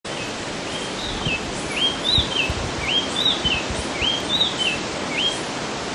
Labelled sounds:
Grey-breasted Wood Wren (Henicorhina leucophrys)
- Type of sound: song
- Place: Pillahuata, Manu Road, Peru
- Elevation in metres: 2410
- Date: 2006-04-27 10:40